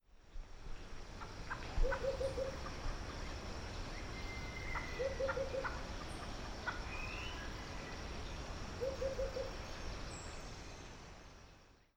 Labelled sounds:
Rufous Motmot (Baryphthengus martii)
- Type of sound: song
- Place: La Fortuna, San Carlos, Provincia de Alajuela, Costa Rica
- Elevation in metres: 360
- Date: 2017-11-17 06:30
- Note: SennheiserME66-K6/ZOOM H2n ; Low Pass Filter 1500Hz 6db